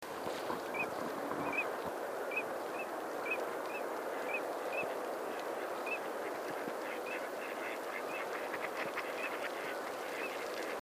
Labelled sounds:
Eurasian Teal (Anas crecca)
- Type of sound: call
- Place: Cresswell Pond, Northumberland, United Kingdom
- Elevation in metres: 1
- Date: 2010-11-24 08:00